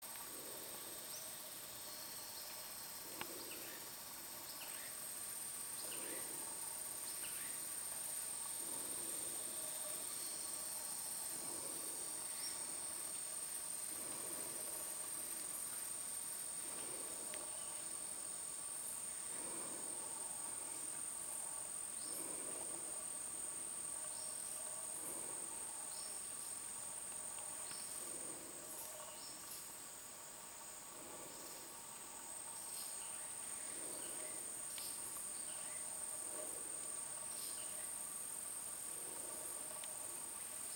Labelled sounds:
Blue-crowned Manakin (Lepidothrix coronata)
- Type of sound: song
- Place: San José de Payamino, Loreto, Orellana, Ecuador
- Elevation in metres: 300
- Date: 2019-02-17 10:00
- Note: Secondary Forest